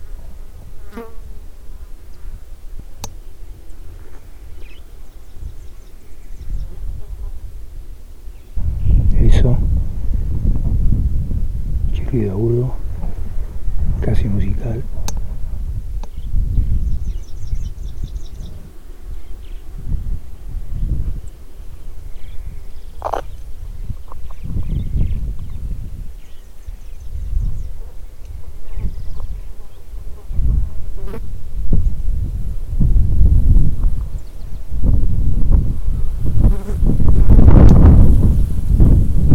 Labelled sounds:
Greater Yellow Finch (Sicalis auriventris)
- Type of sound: song